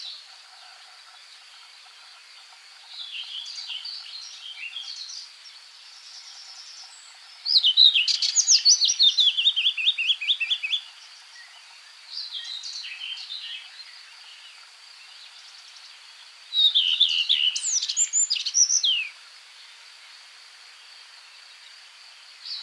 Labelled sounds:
Common Redstart (Phoenicurus phoenicurus)
- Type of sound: song